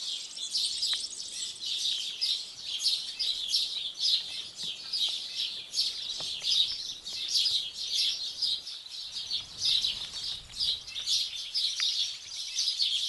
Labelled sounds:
House Sparrow (Passer domesticus)